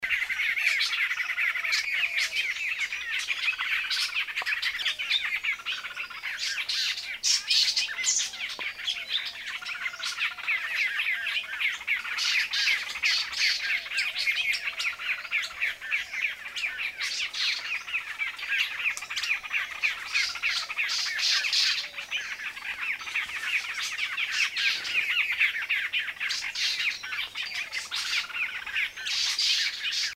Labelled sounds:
Pin-striped Tit-Babbler (Mixornis gularis)
- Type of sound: call
- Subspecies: rubicapilla
- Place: Tea plantation, Golaghat, Assam, India
- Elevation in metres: 80
- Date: 2012-11-25 14:30